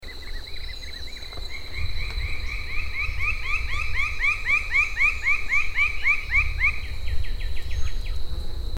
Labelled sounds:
Lineated Woodpecker (Dryocopus lineatus)
- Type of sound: song
- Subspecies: erythrops
- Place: Forestal Belga (Cruce Caballero), San Pedro, Misiones, Argentina
- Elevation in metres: 420
- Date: 2019-10-12 09:00
- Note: BLL518-37 "AVES ARGENTINAS/AOP Inventario Fauna"